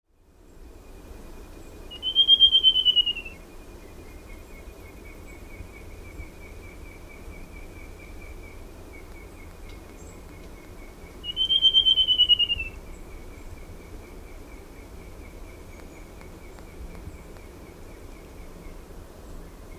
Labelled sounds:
Slaty-crowned Antpitta (Grallaricula nana)
- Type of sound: song
- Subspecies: nana
- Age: adult
- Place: Refugio del Tororoy, above Guayabetal, Cundinamarca, Colombia
- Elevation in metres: 2200
- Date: 2022-04-22 11:33